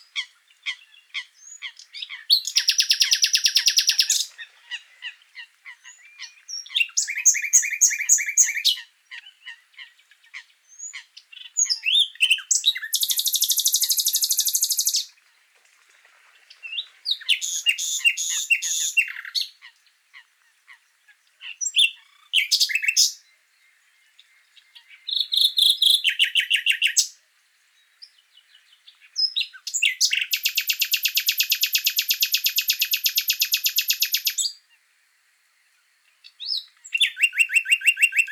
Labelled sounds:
Common Nightingale (Luscinia megarhynchos)
- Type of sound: song